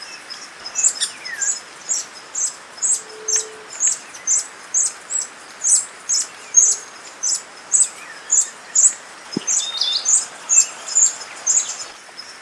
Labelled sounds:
Planalto Hermit (Phaethornis pretrei)
- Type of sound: song
- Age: adult
- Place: Taquaral - Serra do Brandão - Lado leste, Brazil
- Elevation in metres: 900
- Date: 2022-02-06 8:04